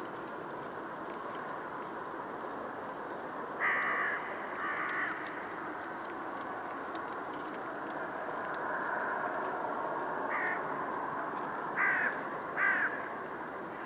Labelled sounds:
Hooded Crow (Corvus cornix)
- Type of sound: call